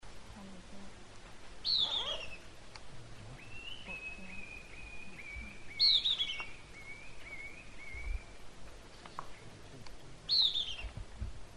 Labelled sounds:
Grey-breasted Flycatcher (Lathrotriccus griseipectus)
- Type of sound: song
- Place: Tumbes National Reserve, Peru
- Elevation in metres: 600